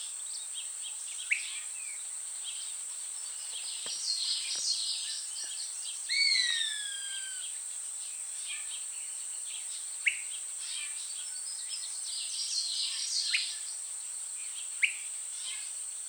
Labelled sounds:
Brown-crested Flycatcher (Myiarchus tyrannulus)
- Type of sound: call